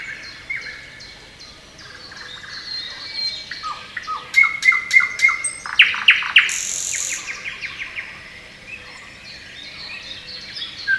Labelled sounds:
Thrush Nightingale (Luscinia luscinia)
- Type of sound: song